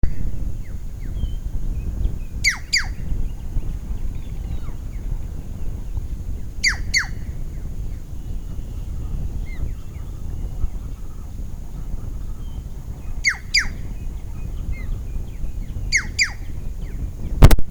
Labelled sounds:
Black-chested Jay (Cyanocorax affinis)
- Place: 6.535, 75.828, Colombia
- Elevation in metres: 420
- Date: 2012-01-21 9:20